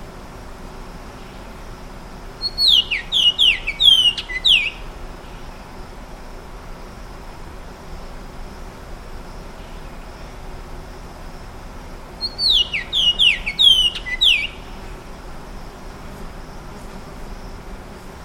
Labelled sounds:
Bahama Oriole (Icterus northropi)
- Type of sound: song